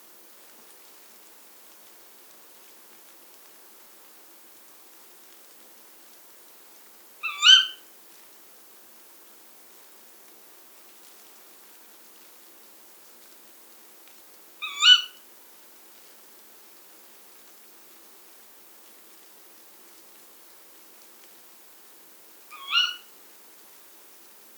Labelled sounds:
Tawny Owl (Strix aluco)
- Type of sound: call